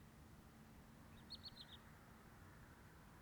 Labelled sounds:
Wood Sandpiper (Tringa glareola)
- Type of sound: call
- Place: Gmina Rydzyna (near Dąbcze), leszczyński, wielkopolskie, Poland
- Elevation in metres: 90
- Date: 2019-08-18 00:03